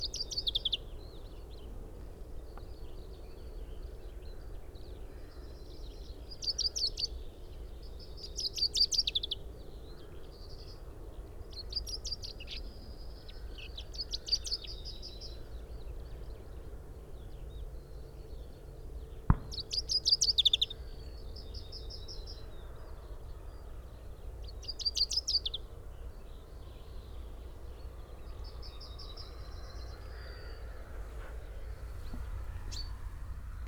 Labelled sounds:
Common Chaffinch (Fringilla coelebs)
- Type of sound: song
- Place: Ryedale District (near Weaverthorpe), North Yorkshire, England, United Kingdom
- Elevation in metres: 110
- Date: 2018-02-21 06:24